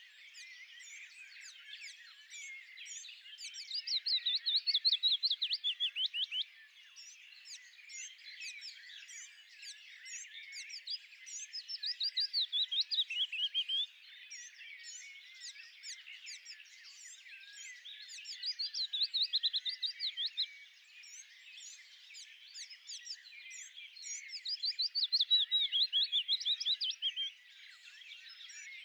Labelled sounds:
Willow Warbler (Phylloscopus trochilus)
- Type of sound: song